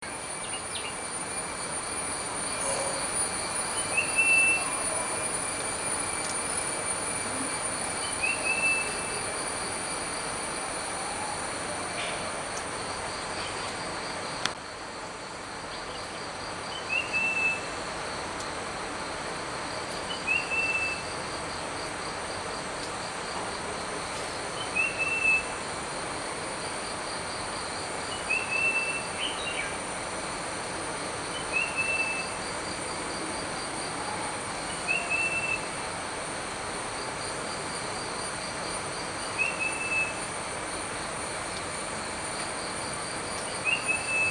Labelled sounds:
Common Iora (Aegithina tiphia)
- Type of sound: song
- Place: manipal, India
- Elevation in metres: 90
- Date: 2018-07-18 06:30